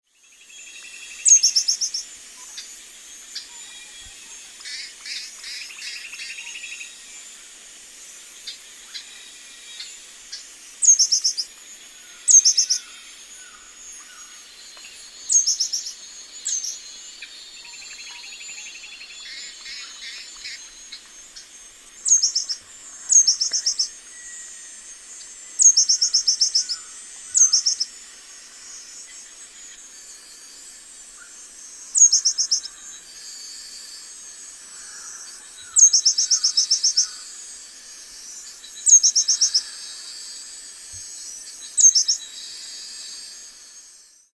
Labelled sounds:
White-chinned Sapphire (Chlorestes cyanus)
- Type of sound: song
- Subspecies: rostrata
- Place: Cristalino Jungle Lodge, MT, Brazil
- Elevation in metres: 200
- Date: 2011-08-07 8:20
- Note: Natural vocalization. In dense riverside forest tangle